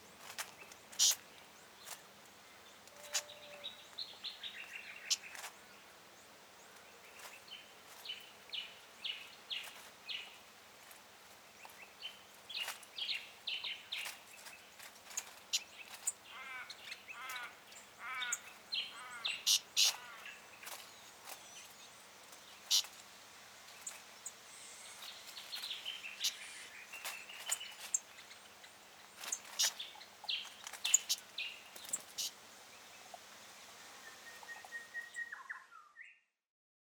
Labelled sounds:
White-browed Scrubwren (Sericornis frontalis)
- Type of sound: call